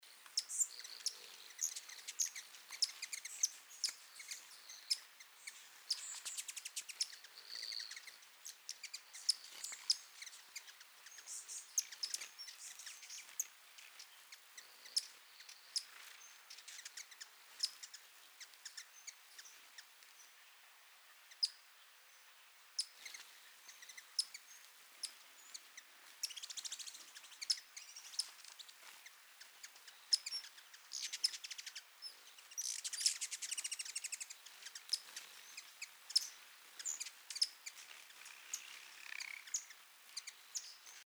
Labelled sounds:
Rivoli's Hummingbird (Eugenes fulgens)
- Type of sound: call
- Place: Portal, Arizona, United States
- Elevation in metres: 1400
- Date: 2012-08-21 16:39
- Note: many regular calls; I believe the little rattle from 0:26.3 is Magnificent interaction